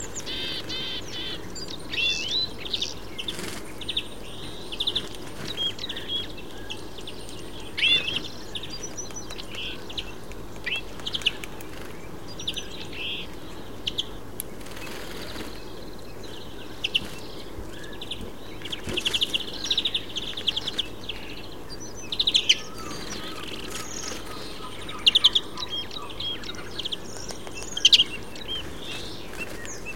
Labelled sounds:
Willow Tit (Poecile montanus)
- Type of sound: call
- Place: Straumsbukta SNI, Norway
- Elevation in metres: 25
- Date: 2012-01-21 12:00